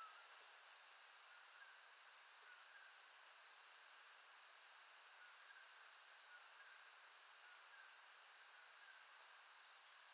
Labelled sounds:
Common Poorwill (Phalaenoptilus nuttallii)
- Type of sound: song